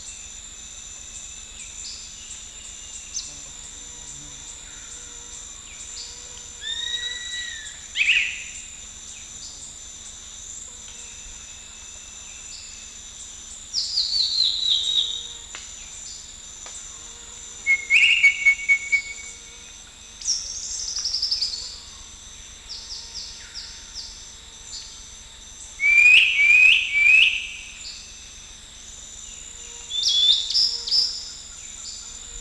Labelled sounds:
Lawrence's Thrush (Turdus lawrencii)
- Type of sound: song